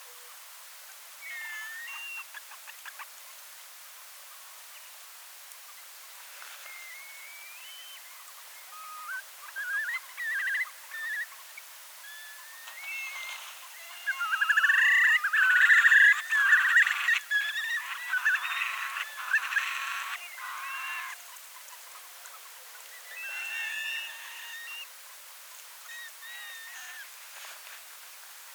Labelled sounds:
Hudsonian Whimbrel (Numenius hudsonicus)